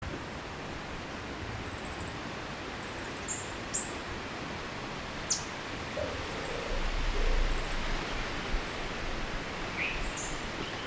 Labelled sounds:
Yellow-faced Grassquit (Tiaris olivaceus)
- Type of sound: song
- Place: Puerto Plata, Dominican Republic
- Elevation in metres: 60
- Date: 2015-01-24 14:00